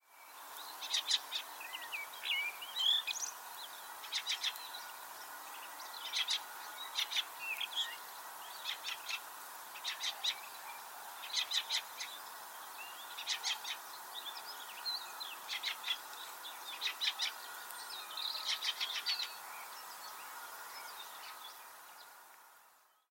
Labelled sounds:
Fieldfare (Turdus pilaris)
- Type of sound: call
- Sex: female, male
- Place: Handschuhsheimer Feld, (near Heidelberg), Baden-Württemberg, Germany
- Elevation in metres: 110
- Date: 2021-04-05 09:30